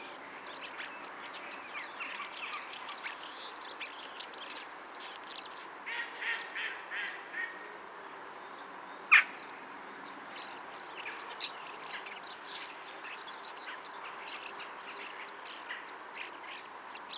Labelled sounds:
Common Starling (Sturnus vulgaris)
- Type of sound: song